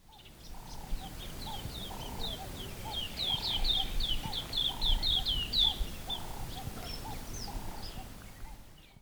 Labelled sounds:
Cape White-eye (Zosterops virens)
- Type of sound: song
- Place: Malealea area, Mafeteng, Lesotho
- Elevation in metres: 1800
- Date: 2014-02-22 08:00